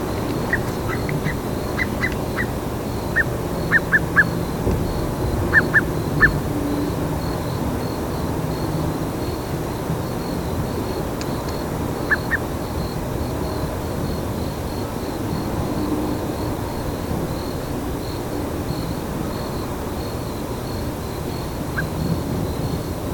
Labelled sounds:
Common Poorwill (Phalaenoptilus nuttallii)
- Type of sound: flight call
- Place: East Loma Alta Drive, Altadena, Los Angeles County, California, United States
- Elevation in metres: 460
- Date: 2017-12-02 20:35
- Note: Flight calls recorded from a bird perched on a steep slope at the boundary between chaparral and a suburban neighborhood. Seen by its eye shine. Some of the sounds probably occurred when the bird flew out to pursue bugs. Equipment: Sony PCM-M10 recorder, a Sennheiser ME62 microphone, and a Telinga 22 inc h parabolic dish. Edits: trimmed and normalized to -3 dB